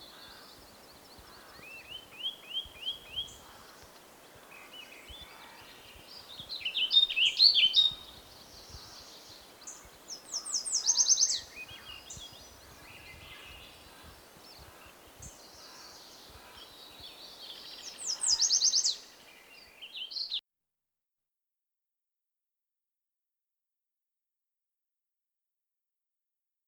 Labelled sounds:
Warbling Vireo (Vireo gilvus)
- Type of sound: song